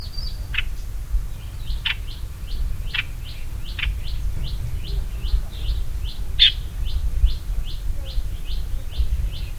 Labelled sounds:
Light-vented Bulbul (Pycnonotus sinensis)
- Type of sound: call
- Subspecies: hainanus
- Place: Guangxi province, Yizhou, Beishanzhen, Shanli, China
- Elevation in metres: 240
- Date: 2011-04-12